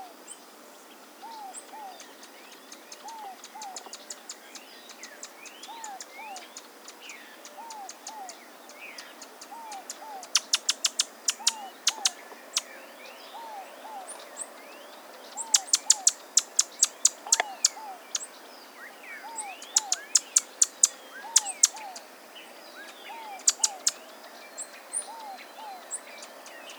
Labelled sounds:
Stripe-headed Sparrow (Peucaea ruficauda)